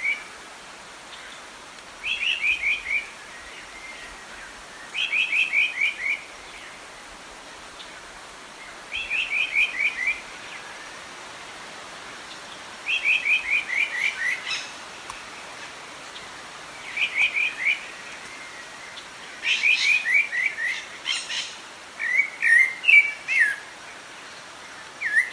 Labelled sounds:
Pale-breasted Thrush (Turdus leucomelas)
- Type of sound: song